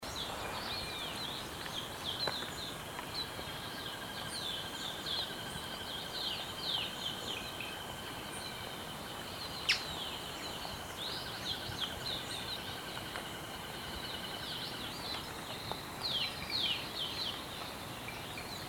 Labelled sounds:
Ash-colored Tapaculo (Myornis senilis)
- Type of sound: song
- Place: Zamora-Chinchipe: camp on Ventanilla-Christopher Parson trail, Reserva Tapichalaca, Ecuador
- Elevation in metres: 2650
- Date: 2005-09-02 06:45